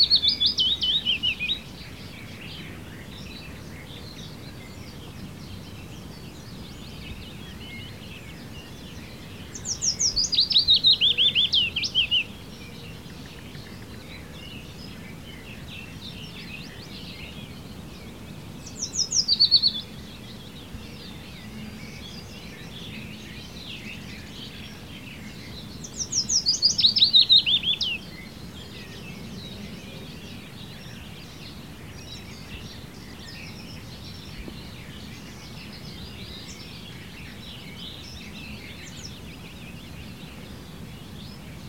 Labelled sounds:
Willow Warbler (Phylloscopus trochilus)
- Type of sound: song